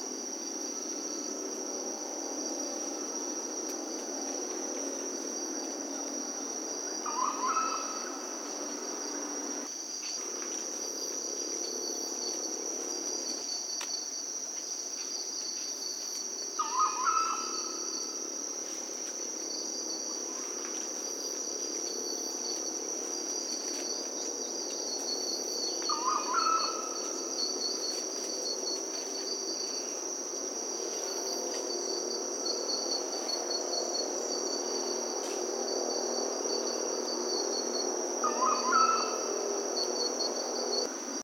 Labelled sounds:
Green Junglefowl (Gallus varius)
- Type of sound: call